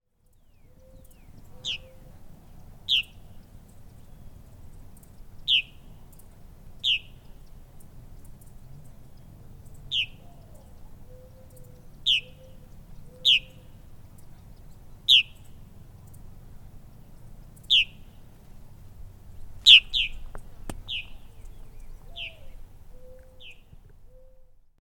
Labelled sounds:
Purple Martin (Progne subis)
- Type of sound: flight call
- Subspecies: hesperia
- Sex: female
- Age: adult
- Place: Tucson Mountain Park, Pima County, Arizona, United States
- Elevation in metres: 750
- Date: 2021-08-15 17:52
- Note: Female calling in flight. Same individual as in XC675814